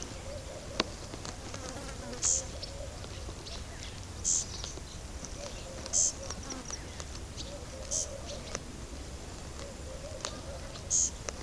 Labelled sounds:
Tawny-flanked Prinia (Prinia subflava)
- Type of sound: call
- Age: adult
- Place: University Campus, Maiduguri, Borno, Nigeria
- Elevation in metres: 340
- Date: 2020-09-29 09:00